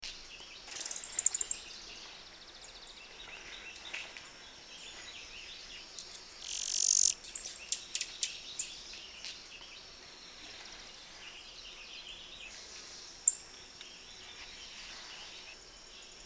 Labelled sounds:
Crescent-chested Warbler (Oreothlypis superciliosa)
- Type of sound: call, song
- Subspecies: sodalis
- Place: Reserva Chara Pinta, Sinaloa, Mexico
- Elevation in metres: 2200
- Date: 2015-06-03 08:10
- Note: several calls and one song from a male bird moving high in tall pine forest, in response to pishing